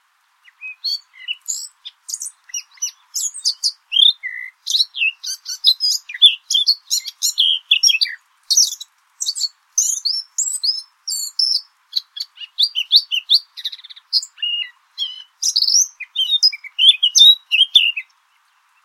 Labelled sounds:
Eurasian Blackcap (Sylvia atricapilla)
- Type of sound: song
- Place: Bloemendaal, Bloemendaal, North Holland, Netherlands
- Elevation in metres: 10
- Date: 2013-05-12 10:00